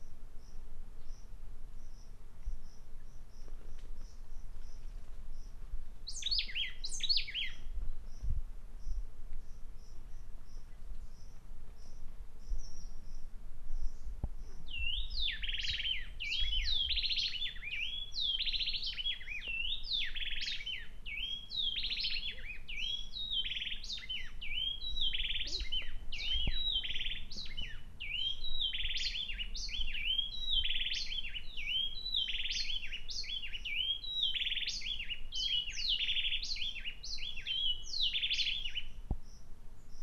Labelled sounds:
Rufous-breasted Wren (Pheugopedius rutilus)
- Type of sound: song